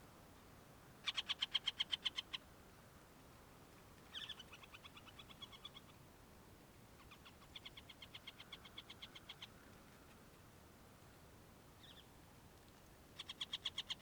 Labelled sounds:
Montagu's Harrier (Circus pygargus)